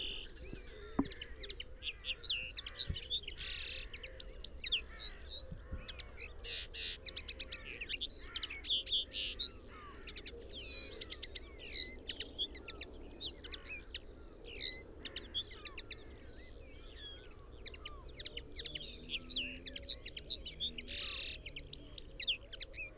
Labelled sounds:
Common Linnet (Linaria cannabina)
- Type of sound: song
- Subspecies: cannabina
- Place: Ryedale District (near Helperthorpe), North Yorkshire, England, United Kingdom
- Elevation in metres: 80
- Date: 2021-04-04 06:29